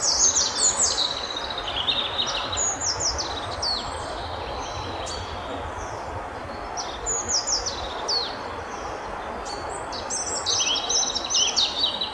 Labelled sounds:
European Crested Tit (Lophophanes cristatus)